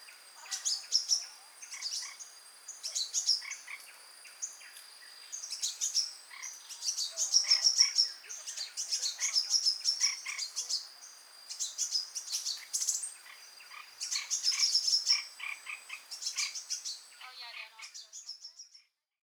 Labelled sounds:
Crimson Sunbird (Aethopyga siparaja)